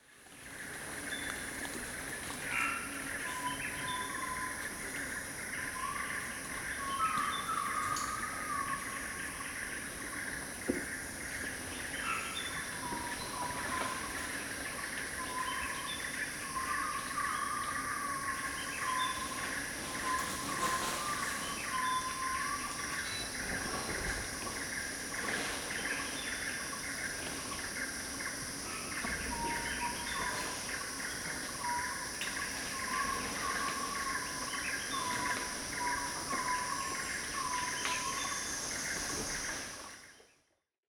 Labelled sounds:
Yellow-vented Green Pigeon (Treron seimundi)
- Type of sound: song
- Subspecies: modestus
- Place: Kaeng Krachan National Park, KM 26-29, Phetchaburi, Thailand
- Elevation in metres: 900
- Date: 2017-12-12 08:30